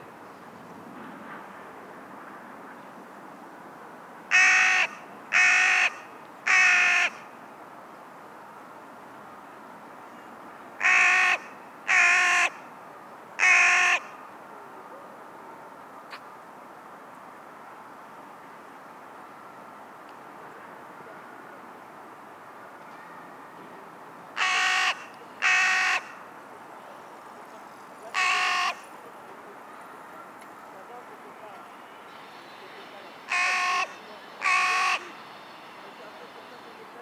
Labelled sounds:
Carrion Crow (Corvus corone)
- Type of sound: call